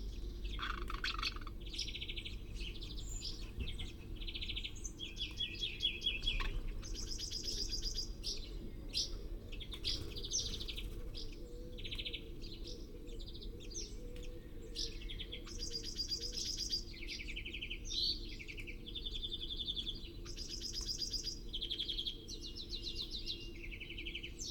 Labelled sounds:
Common House Martin (Delichon urbicum)